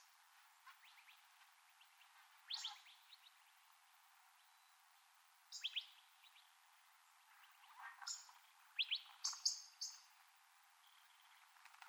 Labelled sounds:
Curve-billed Thrasher (Toxostoma curvirostre)
- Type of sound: call